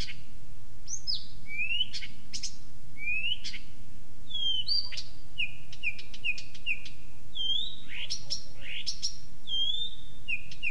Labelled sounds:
Blyth's Reed Warbler (Acrocephalus dumetorum)
- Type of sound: song